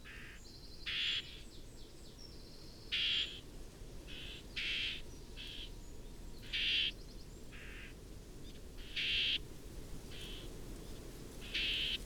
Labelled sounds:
Common Whitethroat (Curruca communis)
- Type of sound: call